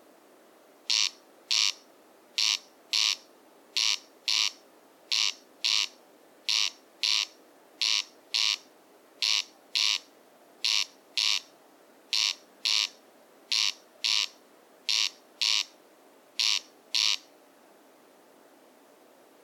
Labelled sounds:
Corn Crake (Crex crex)
- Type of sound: song